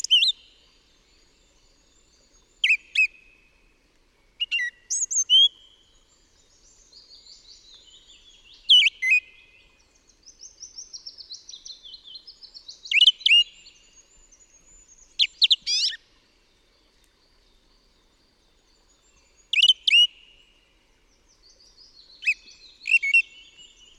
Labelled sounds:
Mistle Thrush (Turdus viscivorus)
- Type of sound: song